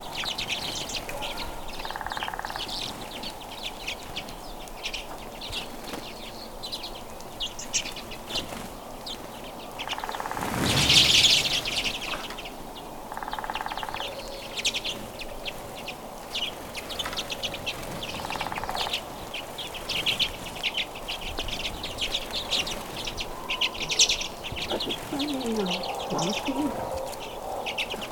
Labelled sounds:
Common Redpoll (Acanthis flammea)
- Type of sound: call, song
- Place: Chad's house, Whitehorse (near Upper Laberge), Yukon, Yukon Territory, Canada
- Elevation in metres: 650
- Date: 2018-03-17 09:10
- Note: Recorded at feeders at a house with birch and white spruce. A hairy woodpecker drumming, a distant dog, and a human voice are also audible. Equipment: Sony PCM-M10 recorder and a Sennheiser ME67 microphone. Edits: trimmed and normalized to -3 dB